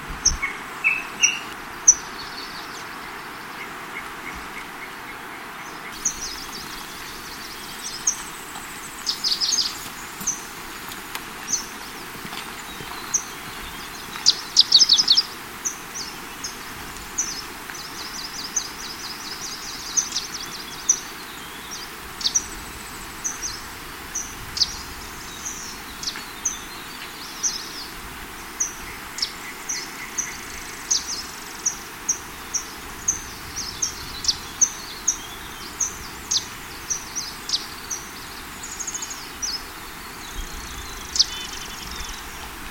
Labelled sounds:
Buff-barred Warbler (Phylloscopus pulcher)
- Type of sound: call
- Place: Mengbi Shan, Maerkang-Balangshan highway, Sichuan, China
- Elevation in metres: 4100
- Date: 2015-06-03 08:30